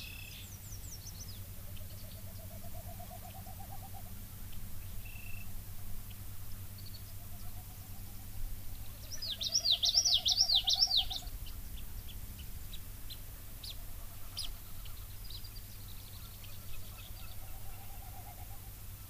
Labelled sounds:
Common Yellowthroat (Geothlypis trichas)
- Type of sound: song